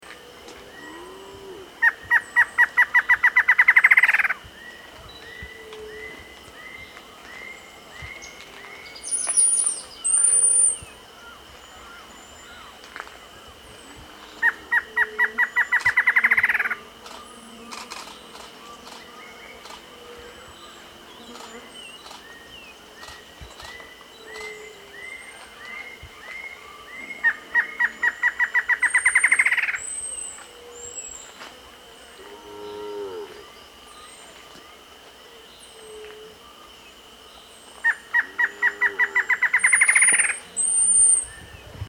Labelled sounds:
Bolivian Slaty Antshrike (Thamnophilus sticturus)
- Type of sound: song
- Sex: male
- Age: adult
- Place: Vila Bela da Santíssima Trindade, State of Mato Grosso, Brazil
- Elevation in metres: 200
- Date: 2020-11-06 08:00